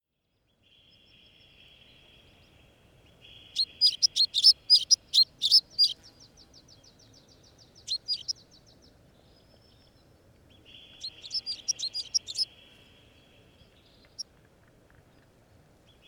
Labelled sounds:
White-winged Snowfinch (Montifringilla nivalis)
- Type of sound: song
- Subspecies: nivalis
- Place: Hoher Ifen, Vorarlberg, Austria
- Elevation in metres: 1900
- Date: 2014-06-11 08:36
- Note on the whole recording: singing while foraging